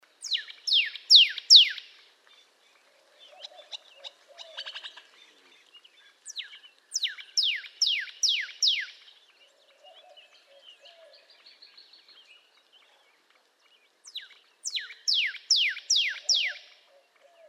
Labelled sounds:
Northern Cardinal (Cardinalis cardinalis)
- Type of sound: song
- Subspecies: affinis
- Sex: male
- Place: Las Cabras, Álamos, Sonora, Mexico
- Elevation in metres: 300
- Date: 2018-07-22 18:12